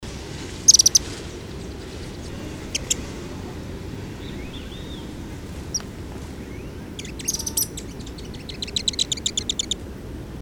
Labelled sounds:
White-crested Tyrannulet (Serpophaga subcristata)
- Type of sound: song
- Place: Londrina State University (near Londrina), Londrina, Parana, Brazil
- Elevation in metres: 600
- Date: 2014-10-10 08:28